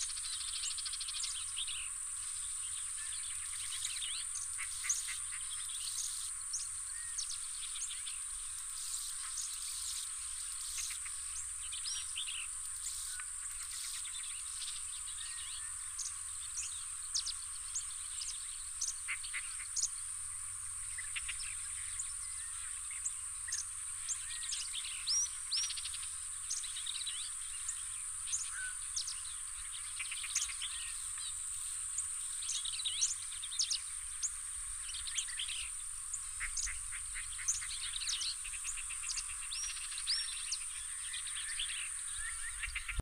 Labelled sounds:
Botteri's Sparrow (Peucaea botterii)